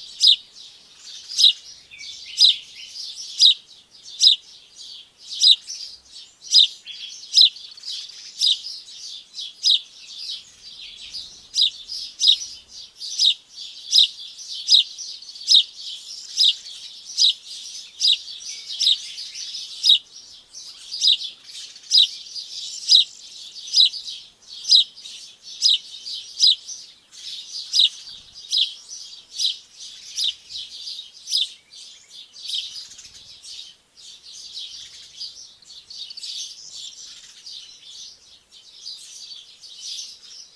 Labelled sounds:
House Sparrow (Passer domesticus)